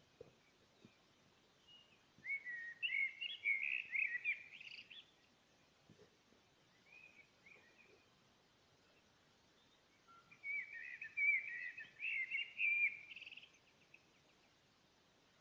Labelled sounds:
Common Blackbird (Turdus merula)
- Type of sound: song